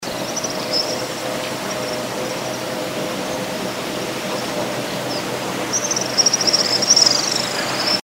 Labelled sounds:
House Swift (Apus nipalensis)
- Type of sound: call
- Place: Kota Kinabalu, Sabah, Borneo, Malaysia
- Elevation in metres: 0
- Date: 2009-08-02
- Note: A large group foraging out over the ocean, recorded from our fifth floor balcony overlooking the ocean. You can hear one of the fishing boats in the background